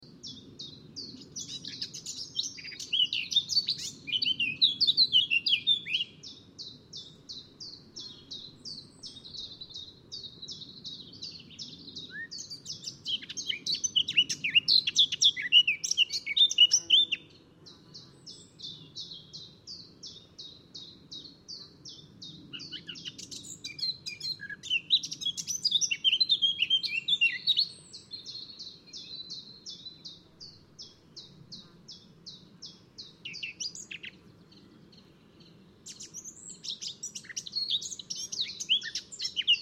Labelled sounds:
Eurasian Blackcap (Sylvia atricapilla)
- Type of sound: song
- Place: Vaulnaveys-le-Bas, Isère, Auvergne-Rhône-Alpes, France
- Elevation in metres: 1300
- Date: 2019-06-30 10:00